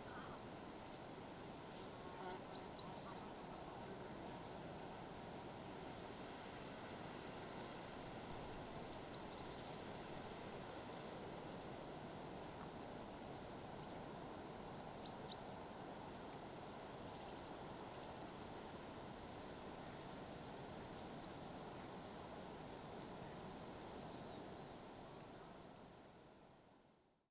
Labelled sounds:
Rustic Bunting (Emberiza rustica)